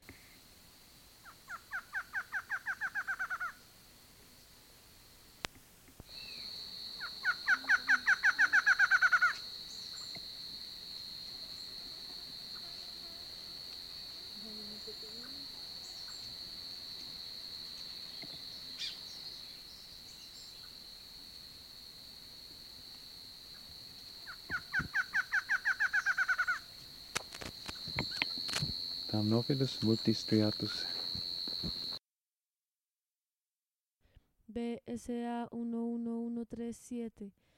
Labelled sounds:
Bar-crested Antshrike (Thamnophilus multistriatus)
- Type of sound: song
- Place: Caldas, Norcasia, Corregimiento de Norcasia-La Acacia-Campamento Miel 1, Colombia
- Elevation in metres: 571
- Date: 1994-03-16